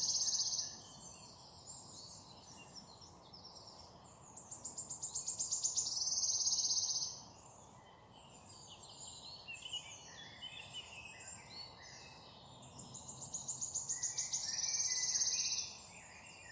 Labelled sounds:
Wood Warbler (Phylloscopus sibilatrix)
- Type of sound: song